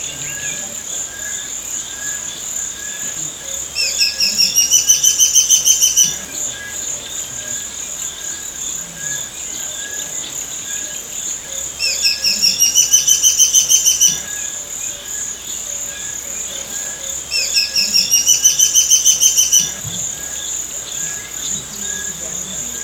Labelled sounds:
Little Sparrowhawk (Accipiter minullus)
- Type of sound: call
- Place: Choma, Southern, Zambia
- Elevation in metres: 1400
- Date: 2015-12-22 15:30